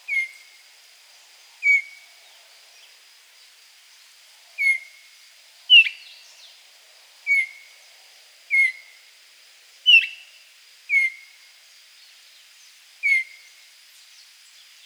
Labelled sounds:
Baltimore Oriole (Icterus galbula)
- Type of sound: call